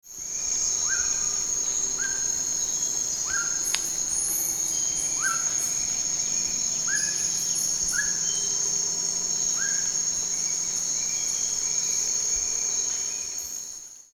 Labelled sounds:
White-winged Potoo (Nyctibius leucopterus)
- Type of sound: call
- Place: Régina, Montagne tortue, French Guiana
- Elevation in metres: 60
- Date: 2010-09-09
- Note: at dawn, in response to playback